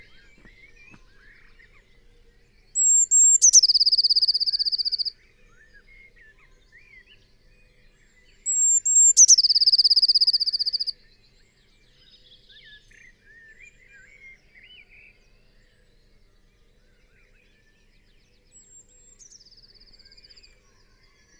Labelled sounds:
Eurasian Blue Tit (Cyanistes caeruleus)
- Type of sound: song
- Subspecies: obscurus
- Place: Ryedale District (near Helperthorpe), North Yorkshire, England, United Kingdom
- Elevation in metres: 80
- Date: 2020-04-24 05:08